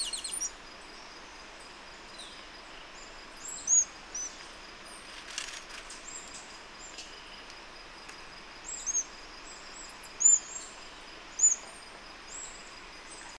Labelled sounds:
Scarlet-breasted Fruiteater (Pipreola frontalis)
- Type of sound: call